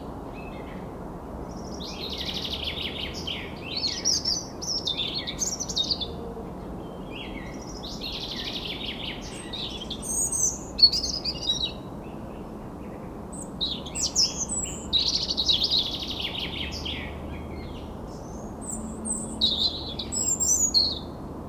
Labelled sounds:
European Robin (Erithacus rubecula)
- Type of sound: song